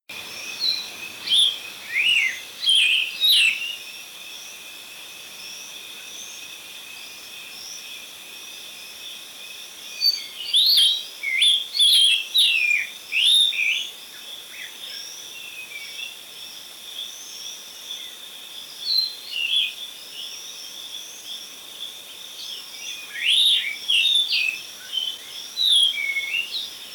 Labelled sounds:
Spot-throat (Modulatrix stictigula)
- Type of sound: song
- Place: Kisinga Rugaro Forest Reserve (aka - Kisinga Lugano), Tanzania
- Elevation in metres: 2160
- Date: 1992-02-06